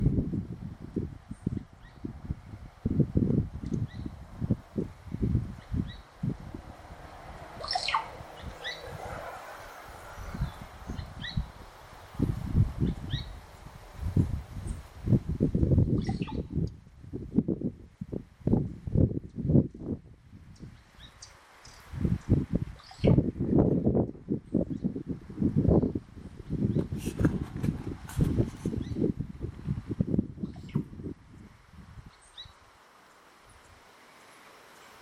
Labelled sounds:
Azara's Spinetail (Synallaxis azarae)
- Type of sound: song
- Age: adult
- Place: Cosanga, Quijos, Napo, Ecuador
- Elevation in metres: 2100
- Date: 2022-10-09 05:45
- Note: Bird calling in background as I was recording Russet-backed Oropendola (Psarocolius angustifrons). Semi-open area near a village in the valley